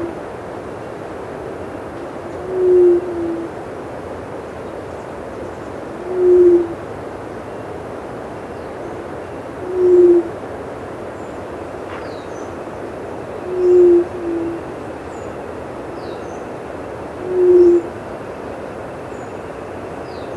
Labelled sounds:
White-throated Quail-Dove (Zentrygon frenata)
- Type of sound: song